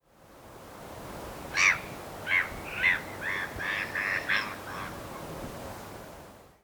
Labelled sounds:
Black-headed Gull (Chroicocephalus ridibundus)
- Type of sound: call
- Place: Santa Maria (near Tavira), Tavira, Faro, Portugal
- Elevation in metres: 0
- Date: 2019-12-04 11:03